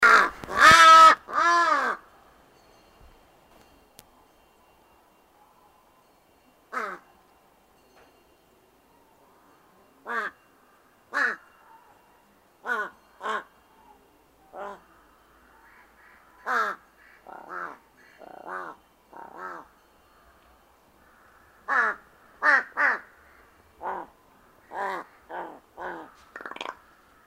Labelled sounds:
Large-billed Crow (Corvus macrorhynchos)
- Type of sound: call
- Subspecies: tibetosinensis
- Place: Phobjika Valley, Wangdu Phodrang, Bhutan
- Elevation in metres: 2900
- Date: 2012-11-08 16:30
- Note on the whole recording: This bird just outside the Crane center in Phobjika was just making some awesome sounds meandering round the grass then up onto a rail then onto the eve of the roof. Like an old grumpy man complaining to himself as there were no other crows around to listen to him. Possible split as Himalayan Crow